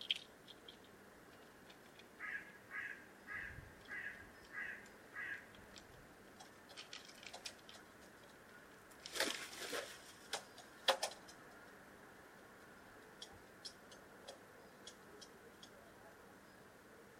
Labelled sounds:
Hooded Crow (Corvus cornix)